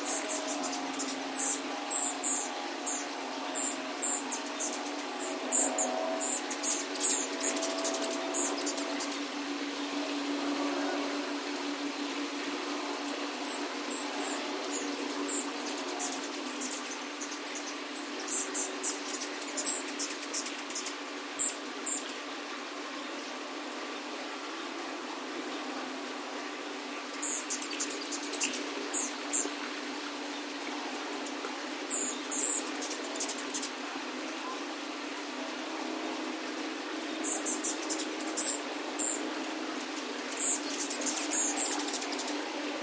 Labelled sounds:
Allen's Hummingbird (Selasphorus sasin)
- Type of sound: call